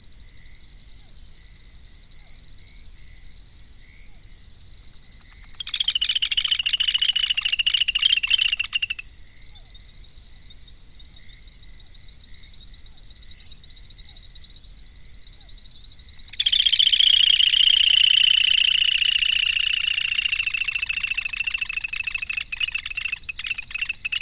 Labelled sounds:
Krattrikse (Laterallus viridis)
- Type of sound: ID certainty 100%. (Archiv. tape 357 side B track 7 seq. C)